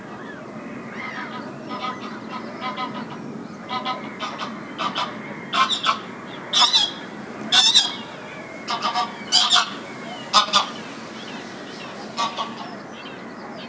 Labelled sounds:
Greylag Goose (Anser anser)
- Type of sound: call, flight call
- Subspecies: anser
- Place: Knott End-on-Sea, Fylde, Lancashire, England, United Kingdom
- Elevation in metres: 0
- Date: 2019-02-26 06:41